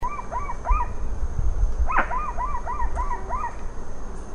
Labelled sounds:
Dusky-legged Guan (Penelope obscura)
- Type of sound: alarm call
- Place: Entre Rios, Paraiso del Tordo, Tarija, Bolivia
- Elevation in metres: 1150
- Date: 2005-02-24 15:00